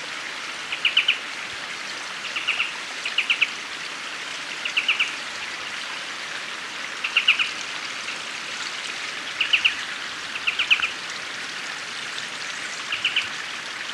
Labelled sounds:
Ochre-flanked Tapaculo (Eugralla paradoxa)